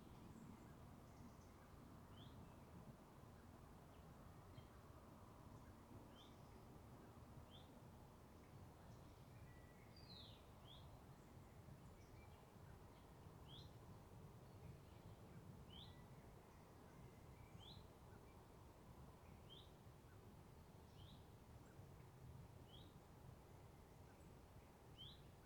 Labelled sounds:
Common Chiffchaff (Phylloscopus collybita)